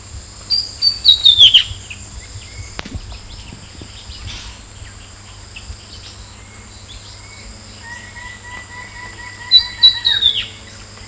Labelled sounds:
Southern Chestnut-tailed Antbird (Sciaphylax hemimelaena)
- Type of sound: song
- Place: Cocha Cashu Biological Station, Manu National Park, Peru
- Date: 2001-09-04
- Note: two songs - very emphatic. Habitat: Evergreen lowland forest, Flood plain forest. Ref: CC5B380